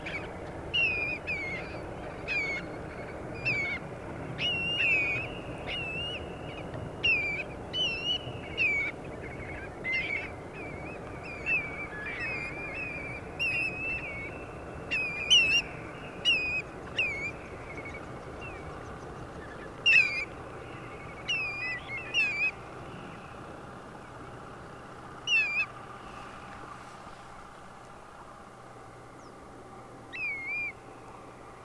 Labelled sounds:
Grey Plover (Pluvialis squatarola)
- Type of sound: call, flight call
- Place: Siemianówka Reservoir, Podlaskie Voivodeship, Poland
- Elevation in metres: 140
- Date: 2014-10-14 13:00